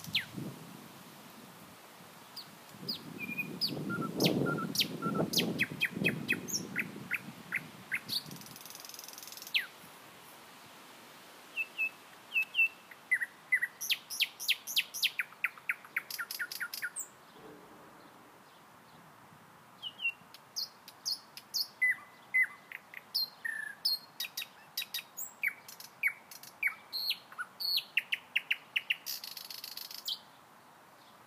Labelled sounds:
Thrush Nightingale (Luscinia luscinia)
- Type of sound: song